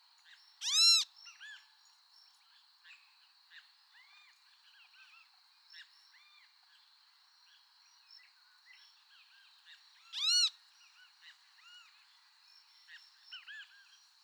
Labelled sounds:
Great Kiskadee (Pitangus sulphuratus)